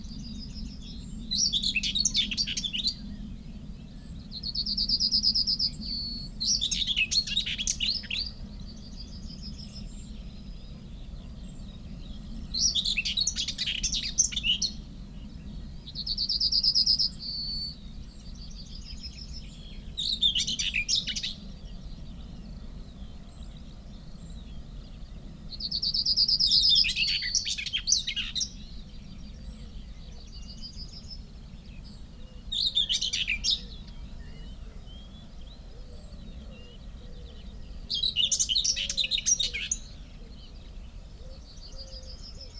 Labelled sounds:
Common Whitethroat (Curruca communis)
- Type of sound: song
- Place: Ryedale District (near Helperthorpe), North Yorkshire, England, United Kingdom
- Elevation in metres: 80
- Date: 2018-07-03 04:41
- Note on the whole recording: Whitethroat song ... not filtered ... open lavaliers clipped to T bar on mini tripod ... background noise